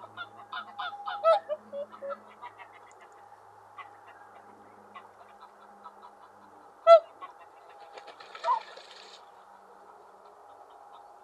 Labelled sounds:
Whooper Swan (Cygnus cygnus)
- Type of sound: call